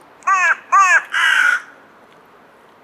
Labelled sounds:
Hooded Crow (Corvus cornix)
- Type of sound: call
- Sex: female, male
- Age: adult
- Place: Berlin-Kreuzberg, Germany
- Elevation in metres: 40
- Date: 2024-03-07 15:57
- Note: Hooded crow (Corvus cornix): A male Hooded crow ("Ryan") answers his female partner ("L.C."). Urban park enviroment with maple, poplar, basswood and plane trees, and also some bushes and lawns. OM System LS-P5; Gain: 10 dB; NR: -12 dB; HPF and LPF not applied; SNR-Quality: B (43 dB ISO /ITU). Weather: 5° C, light wind sw, partially overcast sky